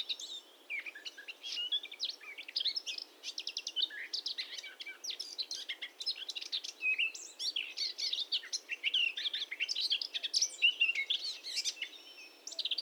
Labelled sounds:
Eurasian Blackcap (Sylvia atricapilla)
- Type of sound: song